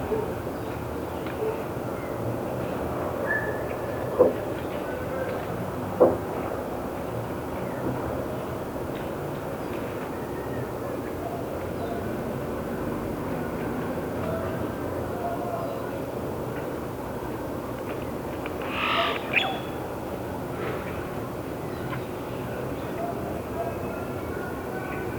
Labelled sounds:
Great-tailed Grackle (Quiscalus mexicanus)